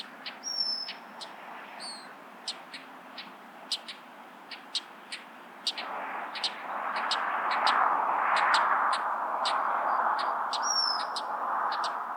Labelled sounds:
Brewer's Blackbird (Euphagus cyanocephalus)
- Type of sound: call